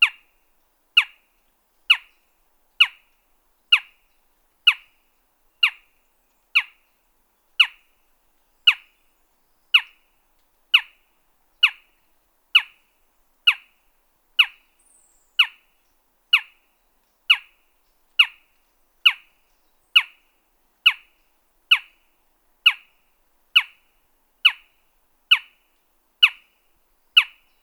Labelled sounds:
Junin Tapaculo (Scytalopus gettyae)
- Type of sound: song